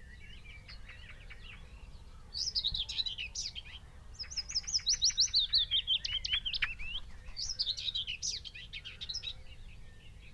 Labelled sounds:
Willow Warbler (Phylloscopus trochilus)
- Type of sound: song